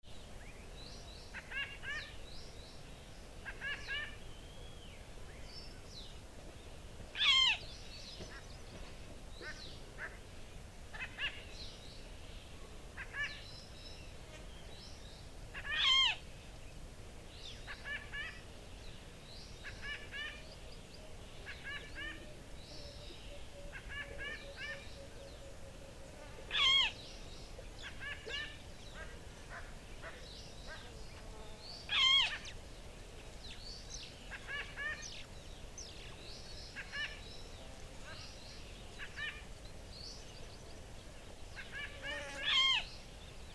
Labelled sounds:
Golden-tailed Woodpecker (Campethera abingoni)
- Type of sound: call
- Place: South Luangwa National Park Home, Zambia
- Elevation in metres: 510
- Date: 2006-09-16 12:50